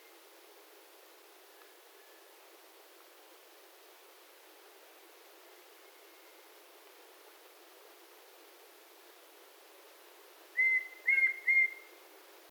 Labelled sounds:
White-bellied Antpitta (Grallaria hypoleuca)
- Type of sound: song